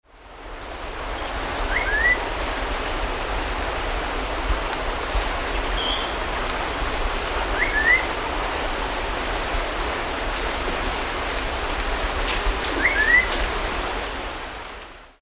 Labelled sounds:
White-breasted Wood Wren (Henicorhina leucosticta)
- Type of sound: call
- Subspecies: inornata
- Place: Esmeraldas: Charco Vicente, Río San Miguel, Cotacachi-Cayapas Ecological Reserve, Ecuador
- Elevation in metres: 300
- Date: 2001-03-22